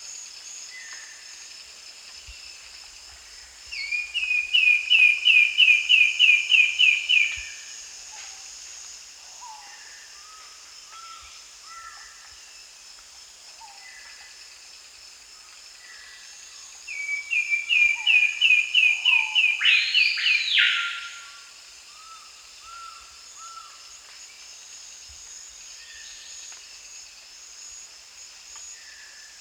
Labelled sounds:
Sooty Antbird (Percnostola fortis)
- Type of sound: song